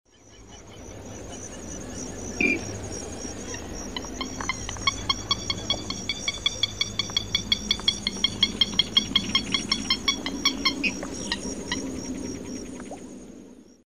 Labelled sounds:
Purple Gallinule (Porphyrio martinica)
- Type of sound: call, (alarm?) calls
- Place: Manabí: La Segua marsh (Chone lakes), Ecuador
- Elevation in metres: 20